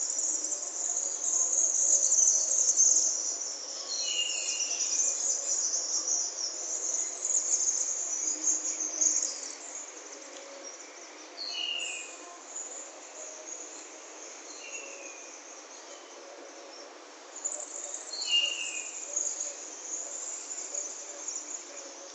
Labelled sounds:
Antillean Palm Swift (Tachornis phoenicobia)